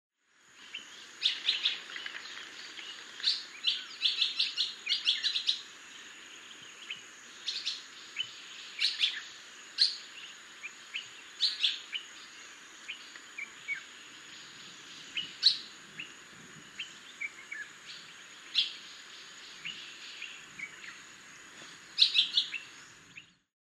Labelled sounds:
Yellow-streaked Greenbul (Phyllastrephus flavostriatus)
- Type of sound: call
- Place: Kurisa Moya, Tzaneen, Limpopo, South Africa
- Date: 2013-02-04 17:00